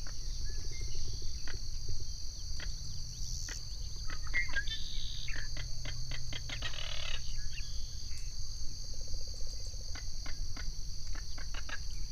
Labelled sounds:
King Rail (Rallus elegans)
- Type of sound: call
- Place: Ochopee, Collier County, Florida, United States
- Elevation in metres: 0
- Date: 2022-02-26 07:54
- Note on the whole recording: grating "tek" series